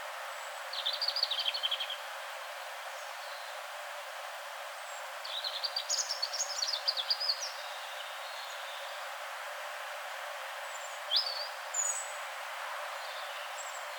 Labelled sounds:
European Robin (Erithacus rubecula)
- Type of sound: call, song
- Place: Genova, Città Metropolitana di Genova, Liguria, Italy
- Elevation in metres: 10
- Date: 2020-10-28 05:43